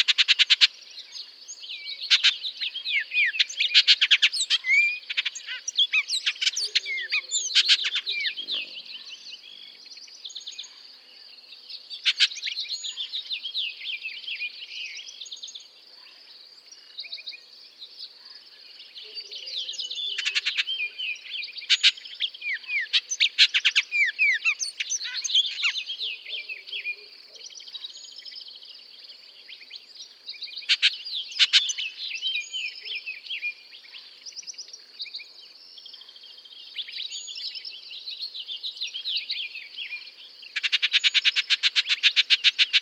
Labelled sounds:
Bullock's Oriole (Icterus bullockii)